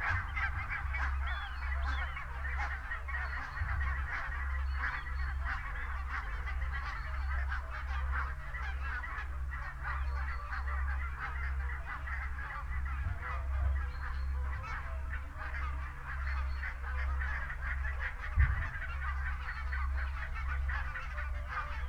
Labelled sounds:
Barnacle Goose (Branta leucopsis)